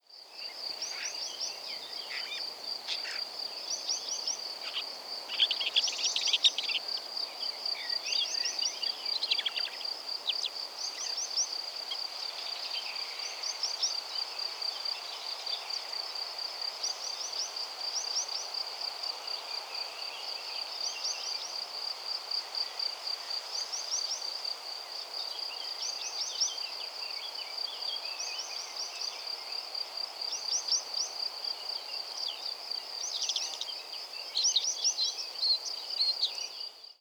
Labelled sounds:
Woodchat Shrike (Lanius senator)
- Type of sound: song
- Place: Marnaves, Tarn, Occitanie, France
- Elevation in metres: 380
- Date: 2021-04-24 13:05
- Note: High-pass filtered (1000Hz, 12dB). fr-2le + pro mini parabolic